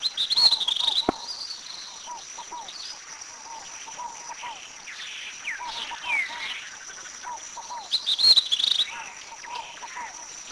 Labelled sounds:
Grey Kingbird (Tyrannus dominicensis)
- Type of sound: call
- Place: Barinas, Barinas, Venezuela
- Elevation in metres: 120
- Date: 2008-03-22 08:30